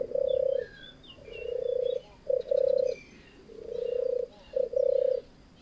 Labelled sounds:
European Turtle Dove (Streptopelia turtur)
- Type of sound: song
- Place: Arrondissement du Blanc (near Rosnay), Indre, Centre-Val de Loire, France
- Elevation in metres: 100
- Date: 2024-05-08 12:00